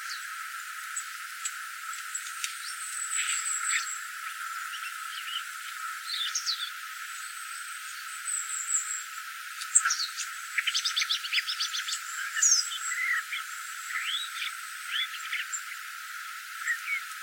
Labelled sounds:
Common Blackbird (Turdus merula)
- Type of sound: subsong